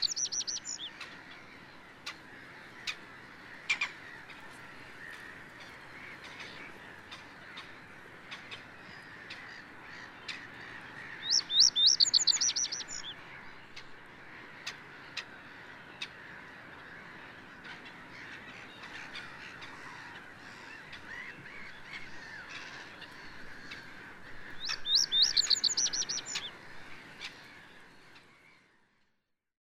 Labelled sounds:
Common Reed Bunting (Emberiza schoeniclus)
- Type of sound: song